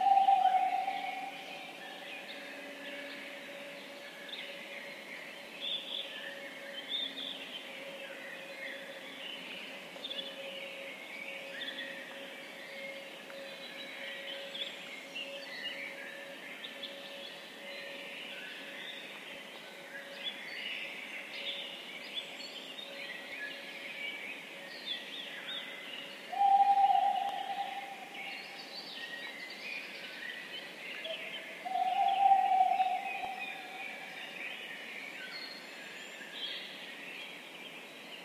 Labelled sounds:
Tawny Owl (Strix aluco)
- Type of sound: song